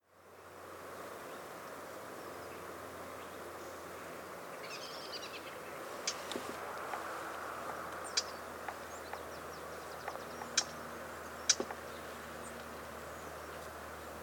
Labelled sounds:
Lesser Whitethroat (Curruca curruca)
- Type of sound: call
- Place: Brownstown Head (Co Waterford), Ireland
- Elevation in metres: 50
- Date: 2021-10-25 10:00